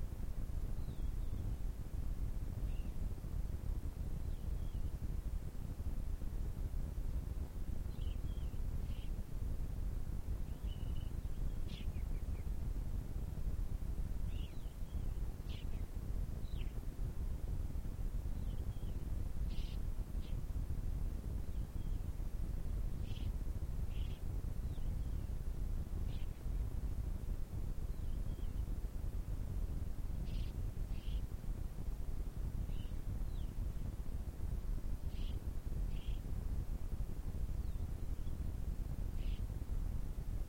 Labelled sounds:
Sooty Chat (Myrmecocichla nigra)
- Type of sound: song